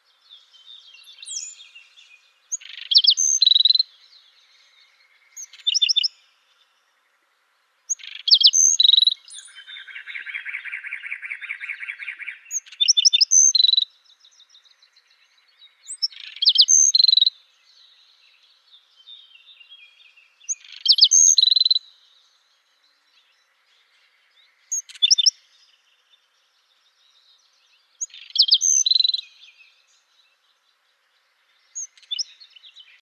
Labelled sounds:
Black-throated Sparrow (Amphispiza bilineata)
- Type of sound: song